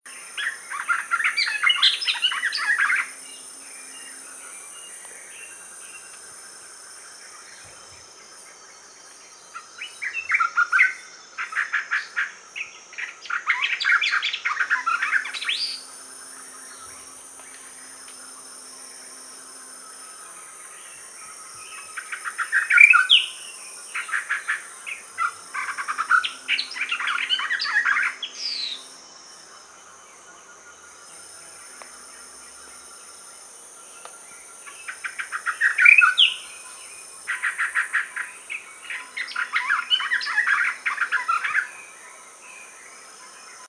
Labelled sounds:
Little Greenbul (Eurillas virens)
- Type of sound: song
- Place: Kibale Forest National Park, Bunyoro, Uganda
- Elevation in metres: 1300
- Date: 2012-08-30 11:00